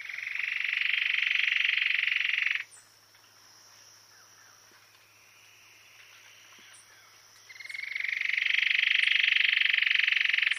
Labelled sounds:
Cherrie's Antwren (Myrmotherula cherriei)